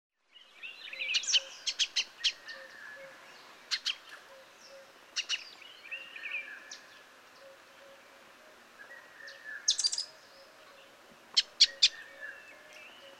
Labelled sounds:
Western Violet-backed Sunbird (Anthreptes longuemarei)
- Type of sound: song
- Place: Kasanka National Park, Northern Province, Zambia
- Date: 2016-09-23 07:00